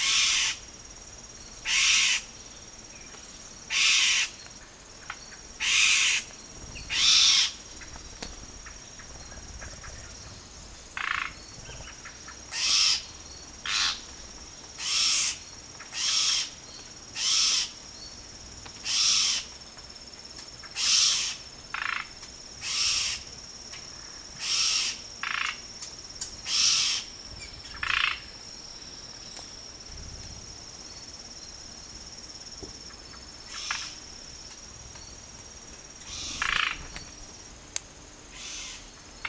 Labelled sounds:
Thrush Nightingale (Luscinia luscinia)